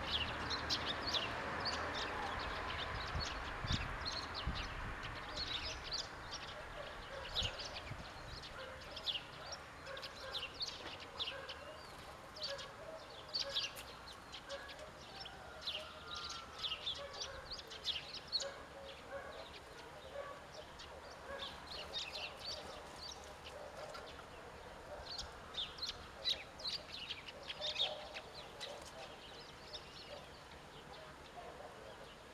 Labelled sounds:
Eurasian Tree Sparrow (Passer montanus)